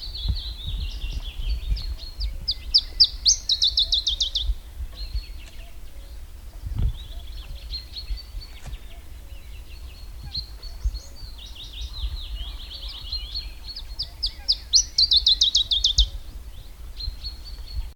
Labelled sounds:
Iberian Chiffchaff (Phylloscopus ibericus)
- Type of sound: song